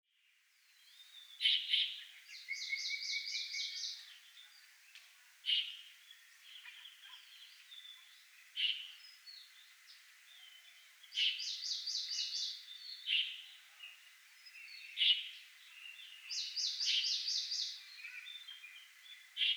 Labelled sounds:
Japanese Tit (Parus minor)
- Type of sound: song
- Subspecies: minor
- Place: Tianlin Community, Shanghai, China
- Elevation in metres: 10
- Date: 2022-04-20 09:30